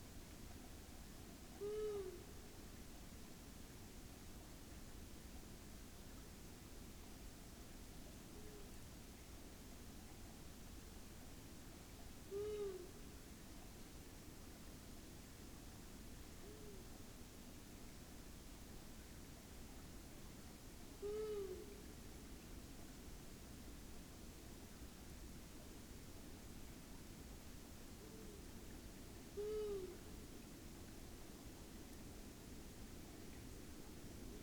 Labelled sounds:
Long-eared Owl (Asio otus)